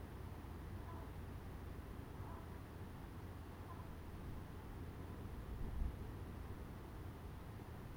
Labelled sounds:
Brant Goose (Branta bernicla)
- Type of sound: nocturnal flight call
- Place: Tredrez, France
- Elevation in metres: 10
- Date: 2020-04-01 01:00